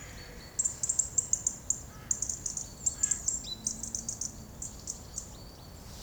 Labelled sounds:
European Robin (Erithacus rubecula)
- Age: adult
- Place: Dresden, Sachsen, Germany
- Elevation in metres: 120
- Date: 2022-01-22 08:00
- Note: in duet with second robin, alternating, similar call